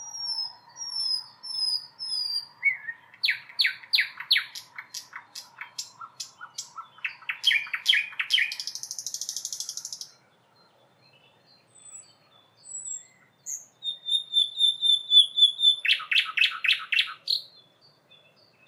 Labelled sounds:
Thrush Nightingale (Luscinia luscinia)
- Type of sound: song